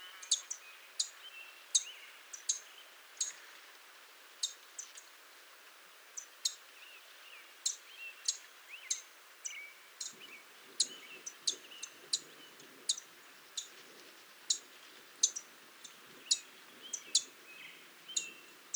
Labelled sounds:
Striped Sparrow (Oriturus superciliosus)
- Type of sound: alarm call